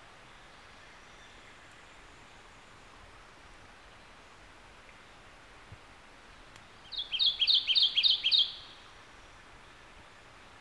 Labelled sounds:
Kentucky Warbler (Geothlypis formosa)
- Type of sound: song